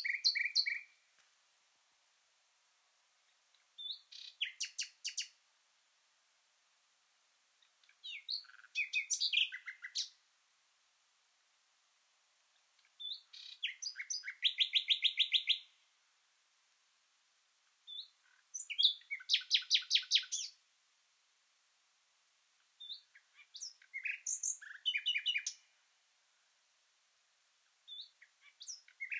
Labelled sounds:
Common Nightingale (Luscinia megarhynchos)
- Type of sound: song